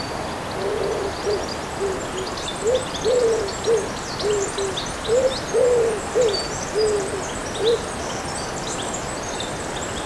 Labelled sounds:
Common Wood Pigeon (Columba palumbus)
- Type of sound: song
- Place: Vila Nova de Cacela (near Tavira), Vila Real de Santo António, Faro, Portugal
- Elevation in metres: 0
- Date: 2019-03-11 18:07